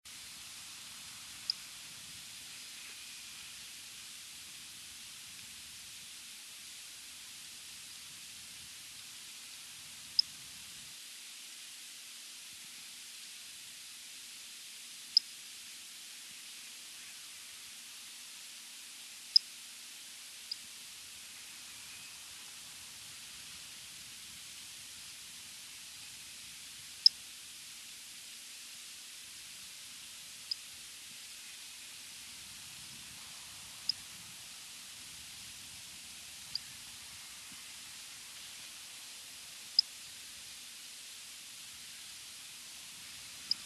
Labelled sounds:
Sickle-winged Nightjar (Eleothreptus anomalus)
- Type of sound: call, song, wing sound
- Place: Parque Estadual de Vila Velha, Ponta Grossa, Paraná, Brazil
- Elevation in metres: 930
- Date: 2002-09-22 18:45
- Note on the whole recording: DCB 422-2, mechanical flapping sound at 2:32